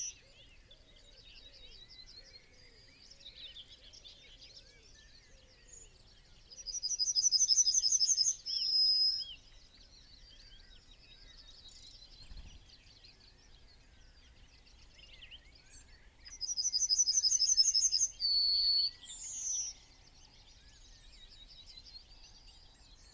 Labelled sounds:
Yellowhammer (Emberiza citrinella)